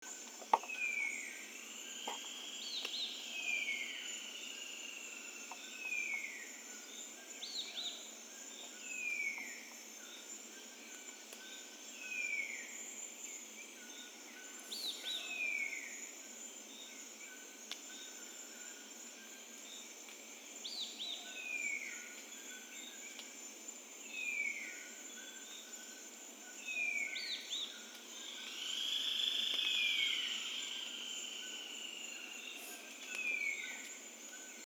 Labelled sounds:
Plain-brown Woodcreeper (Dendrocincla fuliginosa)
- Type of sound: song
- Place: Portel, state of Pará., Brazil
- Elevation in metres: 70
- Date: 2021-09-22 06:00